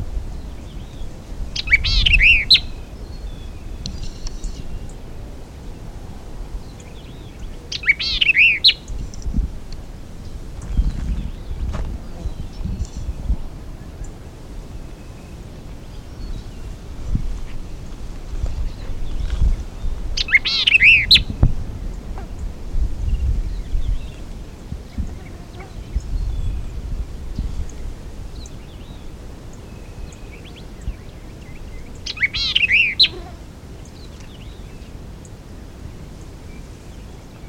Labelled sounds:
White-eyed Vireo (Vireo griseus)
- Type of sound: song